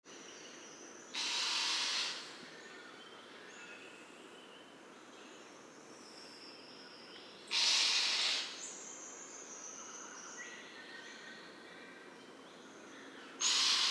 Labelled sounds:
Satin Bowerbird (Ptilonorhynchus violaceus)
- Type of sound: call
- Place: Witches Falls, Tamborine NP Qld, Australia
- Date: 2011-12-30 07:25